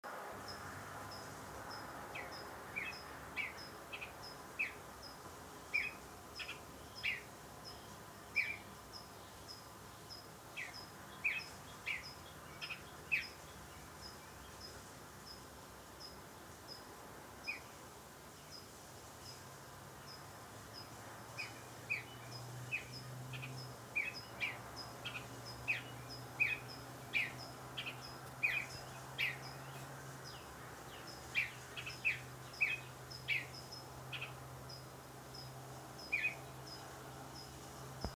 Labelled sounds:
Western Bluebird (Sialia mexicana)
- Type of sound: song
- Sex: male
- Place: Rancho Santa Margarita, Orange County, California, United States
- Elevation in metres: 320
- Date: 2016-06-17 05:30
- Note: Bird singing from our fence (~6 feet tall). Daily morning ritual at dawn. Female incubating eggs in a nest box in our backyard nearby. Bird recorded through kitchen window with cell phone. No alterations of any kind, no playback used